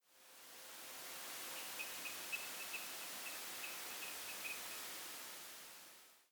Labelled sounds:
Water Rail (Rallus aquaticus)
- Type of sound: flight call, nocturnal flight call
- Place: Tarnos, Landes, Nouvelle-Aquitaine, France
- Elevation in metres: 40
- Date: 2019-02-16 04:00
- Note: Filter : amplify et high pass